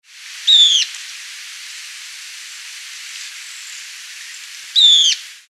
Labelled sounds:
Euler's Flycatcher (Lathrotriccus euleri)
- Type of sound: song
- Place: PP Pampa del Indio, Chaco, Argentina
- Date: 2004-09-04